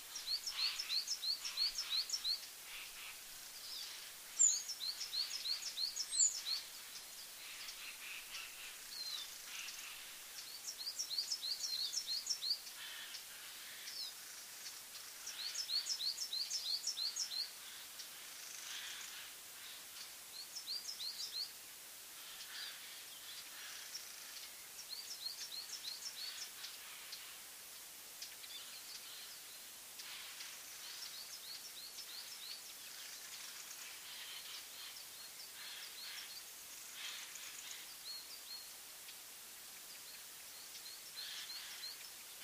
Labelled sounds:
Coal Tit (Periparus ater)